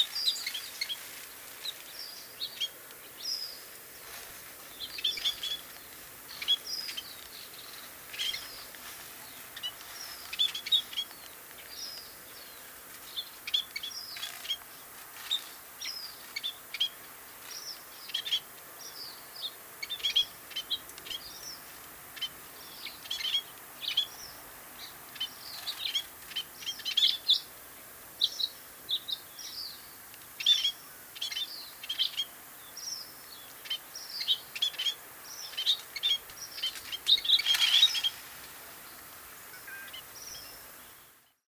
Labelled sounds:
Scaly-breasted Munia (Lonchura punctulata)